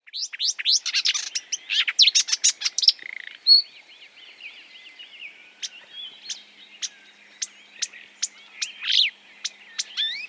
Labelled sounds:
Marsh Warbler (Acrocephalus palustris)
- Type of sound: song
- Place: Östersundom, Helsinki, Uusimaa, Finland
- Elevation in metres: 0
- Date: 2021-06-11 02:30
- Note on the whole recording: Same bird as in XC673924 and XC673918